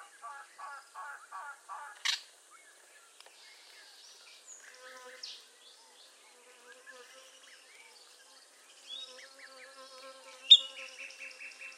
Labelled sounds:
Streak-backed Oriole (Icterus pustulatus)